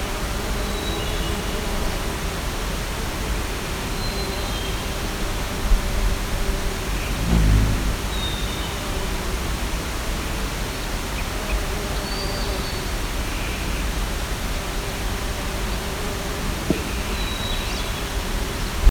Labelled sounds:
Olive-sided Flycatcher (Contopus cooperi)